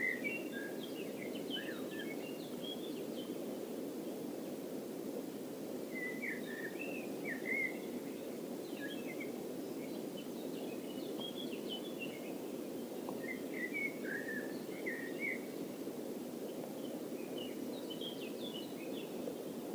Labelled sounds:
Common Blackbird (Turdus merula)
- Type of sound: song